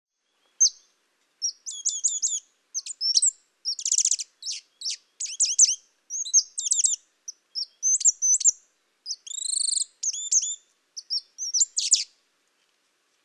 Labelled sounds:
Yellow-bellied Fantail (Chelidorhynx hypoxanthus)
- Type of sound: call, song
- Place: Lower Mandala road, Arrunachal Pradesh, India
- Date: 2018-04-05 16:00